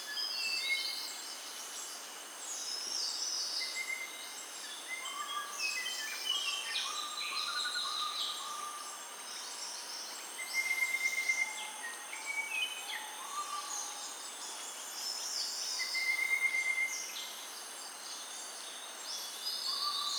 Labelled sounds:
Spotted Fantail (Rhipidura perlata)
- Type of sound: song
- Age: adult
- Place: Mersing (near Jementah), Johor, Malaysia
- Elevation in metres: 50
- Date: 2022-07-31 07:00